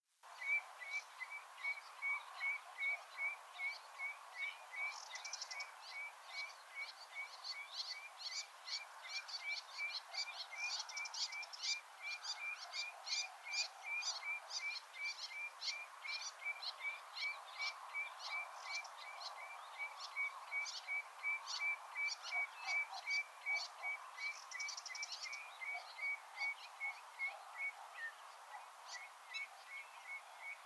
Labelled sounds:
Common Redshank (Tringa totanus)
- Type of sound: song
- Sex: male
- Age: adult
- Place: Bivalvia - Mariscos da Formosa, Lda. (near Olhão), Olhão, Faro, Portugal
- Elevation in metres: 0
- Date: 2021-04-28 08:00